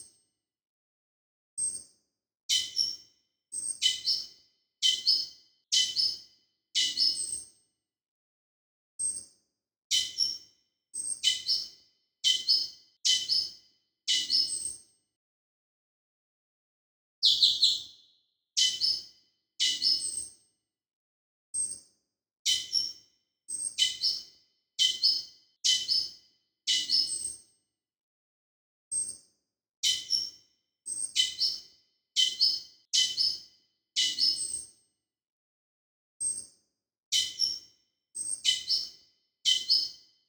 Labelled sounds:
Sulawesi Drongo (Dicrurus montanus)